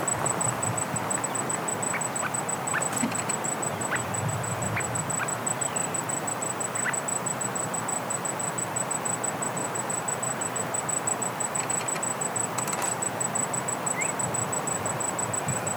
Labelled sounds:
Palkachupa Cotinga (Phibalura boliviana)
- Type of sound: call